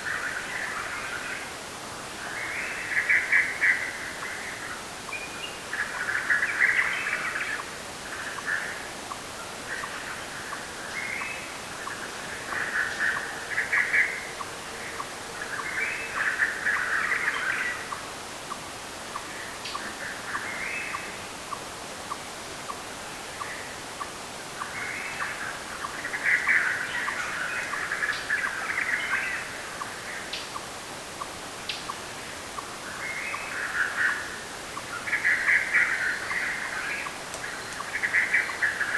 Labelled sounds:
Little Greenbul (Eurillas virens)
- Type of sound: song